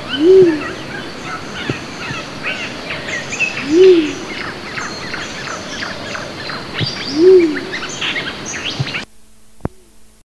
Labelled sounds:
Banded Fruit Dove (Ptilinopus cinctus)
- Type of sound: call